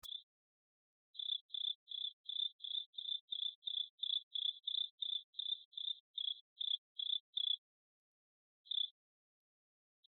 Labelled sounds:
Nigrogryllus sibiricus
- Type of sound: calling song
- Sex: male
- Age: adult
- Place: Momskiy Natsional'nyy Ulus, Sakha Republic, Russian Federation
- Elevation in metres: 1500
- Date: 2021-06-28 21:00